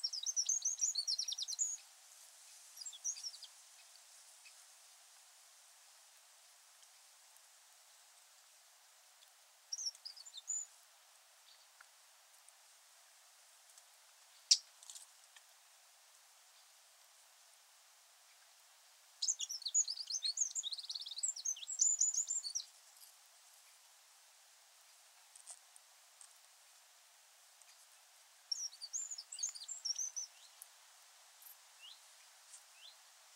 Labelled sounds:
Eurasian Wren (Troglodytes troglodytes)